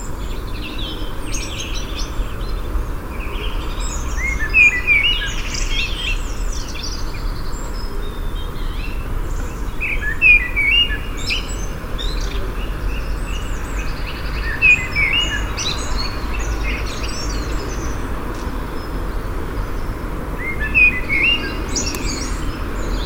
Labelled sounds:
Common Blackbird (Turdus merula)
- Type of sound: song